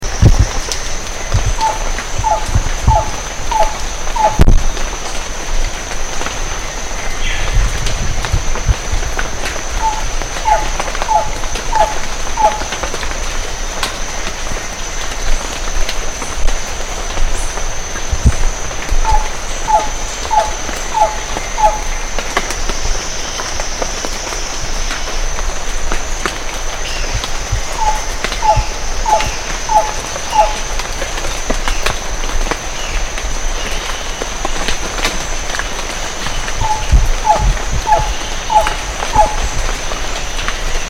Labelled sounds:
White-lored Antpitta (Hylopezus fulviventris)
- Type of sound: song
- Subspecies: fulviventris
- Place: Sani lodge, Napo, Ecuador
- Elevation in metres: 200
- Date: 2009-07-09 8:35
- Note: After playback. In riverside cane vegetation